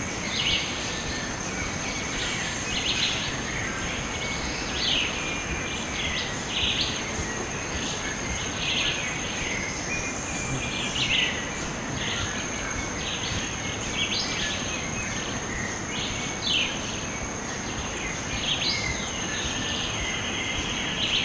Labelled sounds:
Chivi Vireo (Vireo chivi)
- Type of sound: song